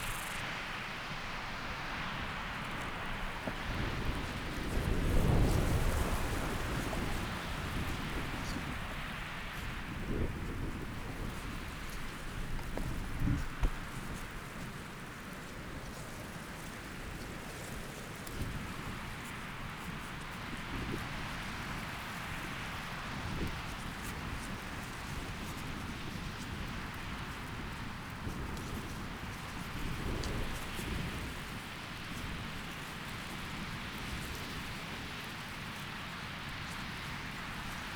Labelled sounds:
Omocestus minutus
- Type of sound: calling song